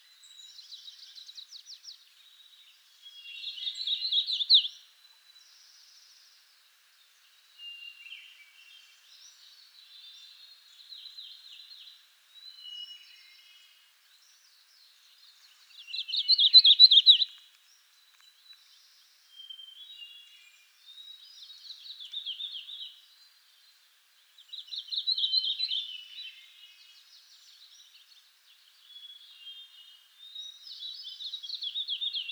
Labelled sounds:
Painted Whitestart (Myioborus pictus)
- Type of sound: duet